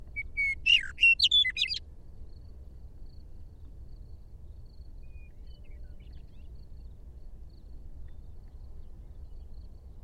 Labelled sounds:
Western Meadowlark (Sturnella neglecta)
- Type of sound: song
- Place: San Rafael, Nuevo León, Mexico
- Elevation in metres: 1900
- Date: 2017-05-17 10:00
- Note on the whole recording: wildtronics mono amplified D05. audacity amplified